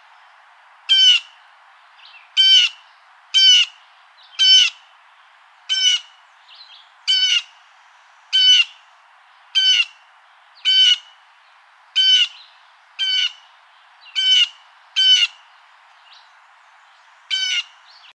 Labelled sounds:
Blue Jay (Cyanocitta cristata)
- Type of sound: call